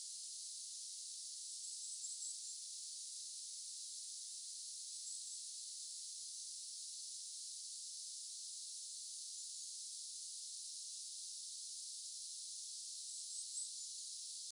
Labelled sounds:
Goldcrest (Regulus regulus)
- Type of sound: call